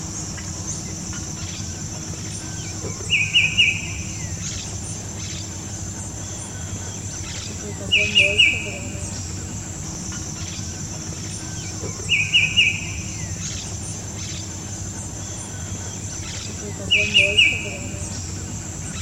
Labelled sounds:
Green Shrike-Vireo (Vireolanius pulchellus)
- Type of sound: song
- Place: Boquete Tree Trek Hotel, Boquete, Chiriqui, Panama
- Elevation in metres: 1200
- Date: 2017-01-07 04:00
- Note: Help for ID